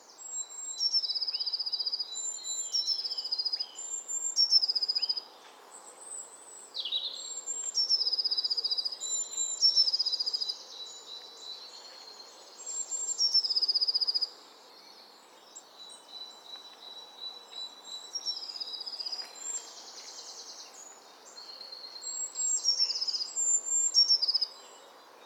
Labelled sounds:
Eurasian Blue Tit (Cyanistes caeruleus)
- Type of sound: song
- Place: Basildon District (near Billericay), Essex, England, United Kingdom
- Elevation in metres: 70
- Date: 2019-04-15 06:00
- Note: Recorded in a small tree by the car park of a country park